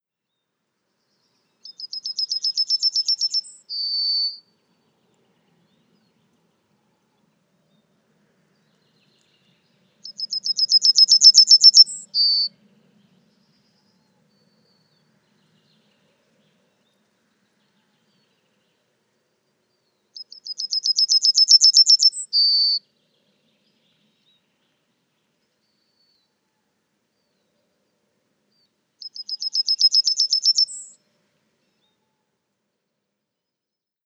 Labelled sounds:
Yellowhammer (Emberiza citrinella)
- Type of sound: song
- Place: Stöcke, Umeå, Västerbottens län, Sweden
- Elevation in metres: 40
- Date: 2022-04-16 06:30